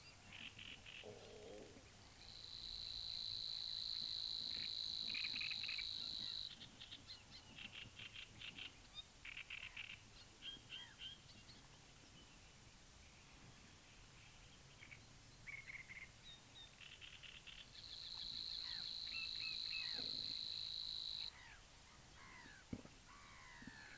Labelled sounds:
Savi's Warbler (Locustella luscinioides)
- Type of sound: song
- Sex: male
- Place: Ostprignitz-Ruppin (near Fehrbellin), Brandenburg, Germany
- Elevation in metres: 30
- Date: 2023-05-18 11:00